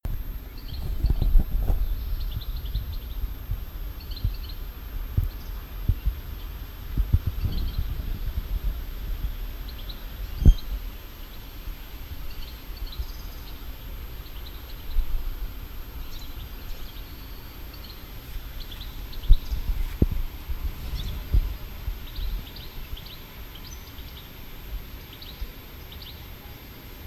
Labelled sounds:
European Goldfinch (Carduelis carduelis)
- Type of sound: song
- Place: Bern, Bern, Bern, Switzerland
- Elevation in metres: 600
- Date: 2019-05-21 07:30